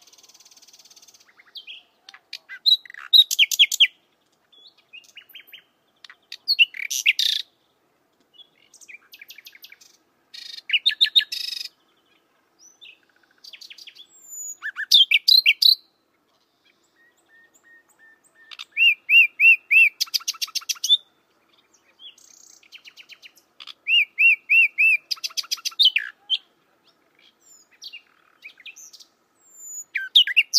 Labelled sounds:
Common Nightingale (Luscinia megarhynchos)
- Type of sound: aberrant